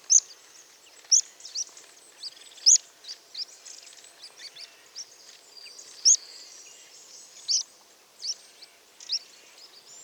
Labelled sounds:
Water Pipit (Anthus spinoletta)
- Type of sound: flight call